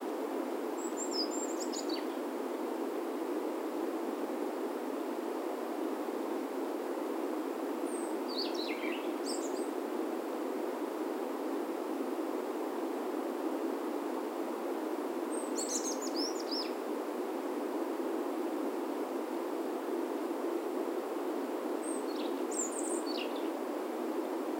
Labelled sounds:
European Robin (Erithacus rubecula)
- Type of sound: song
- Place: Augsburg, Siebentischwald, Mondschein Geräumt, Germany
- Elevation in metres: 500
- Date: 2014-08-22 05:30
- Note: in mixed forest -- It could be a "Just awaked European Robin - or a young European Robin" -- sound was trapped